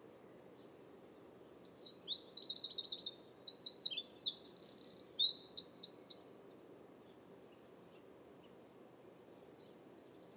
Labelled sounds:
Eurasian Wren (Troglodytes troglodytes)
- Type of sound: song